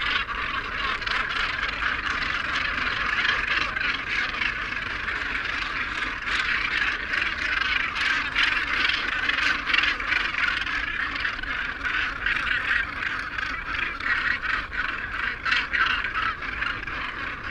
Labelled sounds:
Northern Gannet (Morus bassanus)